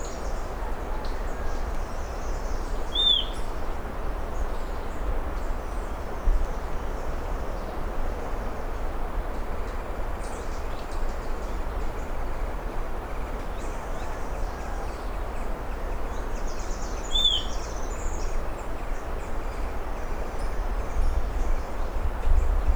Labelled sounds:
Ochre-breasted Antpitta (Grallaricula flavirostris)
- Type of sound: song